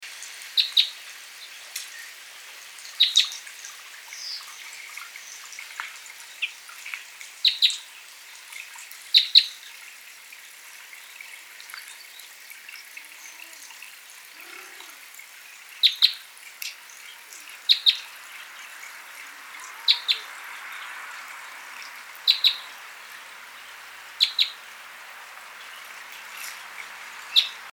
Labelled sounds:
Red Crossbill (Loxia curvirostra)
- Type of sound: call
- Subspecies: balearica
- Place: Gorg Blau, Mallorca, Spain
- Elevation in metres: 750
- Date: 2019-08-09